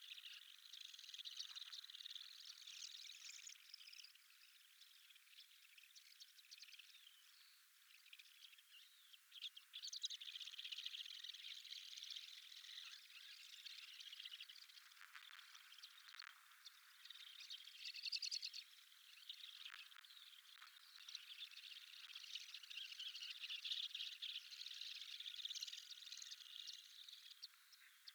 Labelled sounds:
Raimondi's Yellow Finch (Sicalis raimondii)
- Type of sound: song